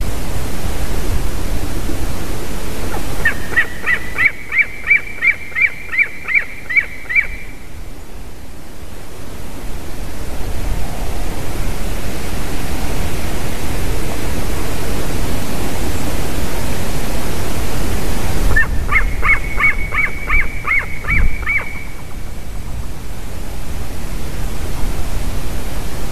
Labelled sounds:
White-tailed Eagle (Haliaeetus albicilla)
- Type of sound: begging call, call
- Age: juvenile
- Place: Vecpils pagasts, Durbe Municipality, Latvia
- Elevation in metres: 70
- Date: 2020-09-15 10:29
- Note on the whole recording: The 21-week old eaglet was sitting on the top of her nest tree and calling for parents to bring her food. The recording is made from a nest camera set up on the top of a 25-m tall spruce at a white-tailed eagle's nest. The recording is not manipulated in any way. The forest around the nest is mixed forest with both broad-leaved and coniferous trees, with a wetland left after a beaver dam